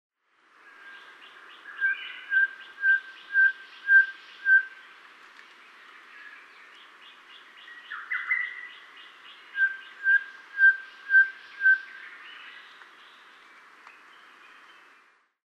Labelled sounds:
Cape Batis (Batis capensis)
- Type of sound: song
- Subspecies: sola
- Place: Chowo forest, Nyika NP, Zambia
- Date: 2017-12-09 08:30